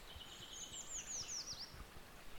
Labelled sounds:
Eurasian Treecreeper (Certhia familiaris)
- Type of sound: song
- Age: adult
- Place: Kinloch, Isle of Rum, Scotland, United Kingdom
- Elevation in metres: 20
- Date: 2021-03-20 09:53